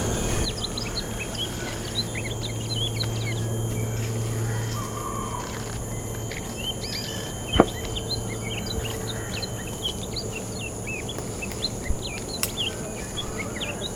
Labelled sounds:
Green-backed Flycatcher (Ficedula elisae)
- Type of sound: subsong
- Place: Dairy Farm Nature Park, Singapore
- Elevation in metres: 50
- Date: 2022-02-02 09:00